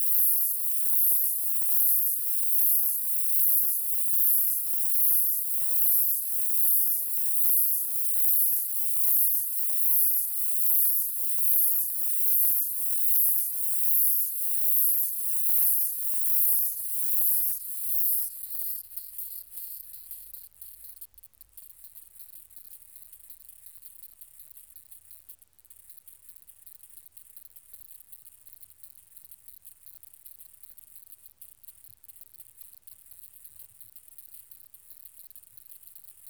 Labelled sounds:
Stripe-winged Grasshopper (Stenobothrus lineatus)
- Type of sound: courtship song